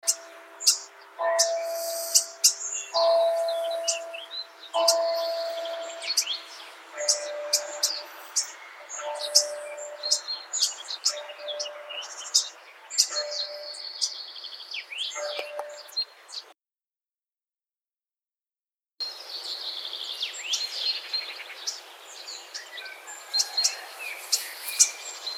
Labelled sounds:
Common Starling (Sturnus vulgaris)
- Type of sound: call
- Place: Bobingen / Schwettinger -in Bayern, Germany
- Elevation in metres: 516
- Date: 2018-05-13